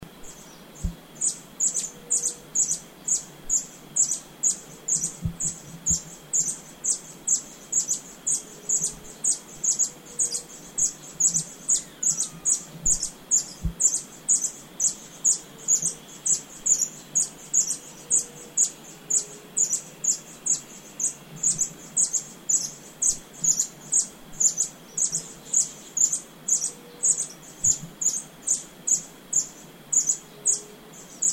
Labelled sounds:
Planalto Hermit (Phaethornis pretrei)
- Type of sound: song
- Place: FLONA da Ipanema, Ipero, Brazil
- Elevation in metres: 550
- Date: 2011-05-16 06:00